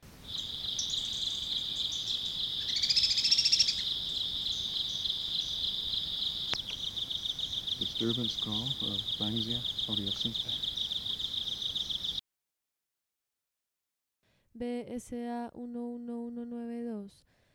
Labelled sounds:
Gold-ringed Tanager (Bangsia aureocincta)
- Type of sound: song
- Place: Risaralda, Alto de Pisones, Colombia
- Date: 1993-04-14